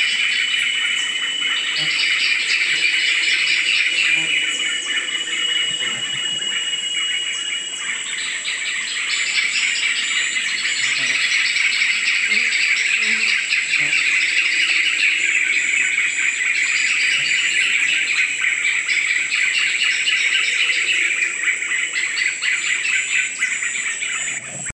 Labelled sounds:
White-fronted Nunbird (Monasa morphoeus)
- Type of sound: call